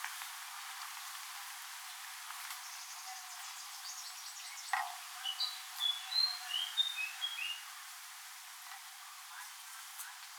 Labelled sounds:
White-spotted Fantail (Rhipidura albogularis)